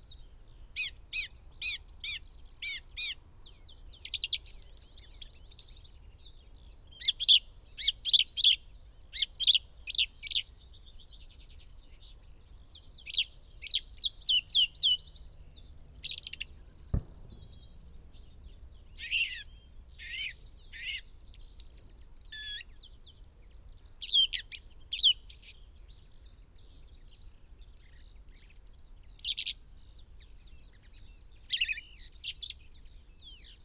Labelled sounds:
Song Thrush (Turdus philomelos)
- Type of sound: song